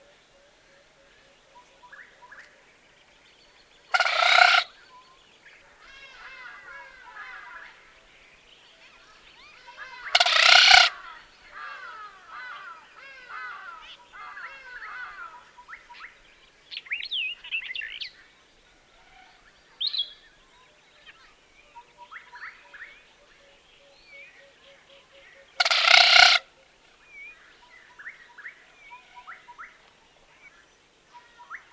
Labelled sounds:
African Broadbill (Smithornis capensis)
- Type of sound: song